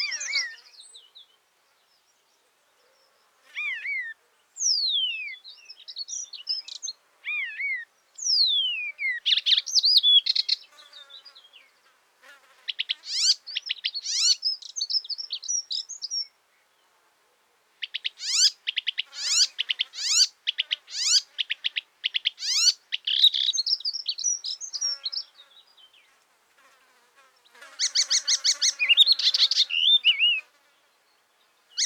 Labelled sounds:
Icterine Warbler (Hippolais icterina)
- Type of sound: song